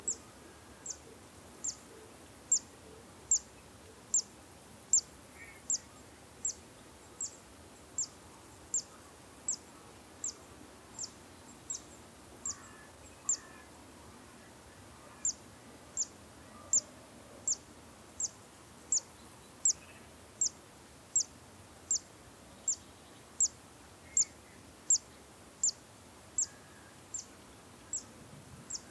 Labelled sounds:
Zitting Cisticola (Cisticola juncidis)
- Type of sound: song
- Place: Kalmthout, Antwerpen, Vlaanderen, Belgium
- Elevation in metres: 20
- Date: 2020-08-10 00:00